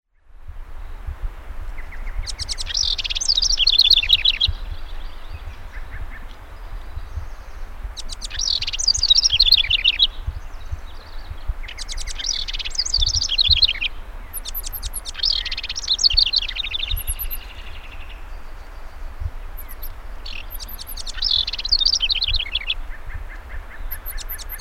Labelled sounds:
House Wren (Troglodytes aedon)
- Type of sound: song
- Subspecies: parkmanii
- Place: Page Springs Campground, Harney County, Oregon, United States
- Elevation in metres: 1300
- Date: 2020-07-13 05:40
- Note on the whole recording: Presumably the same individual as XC579923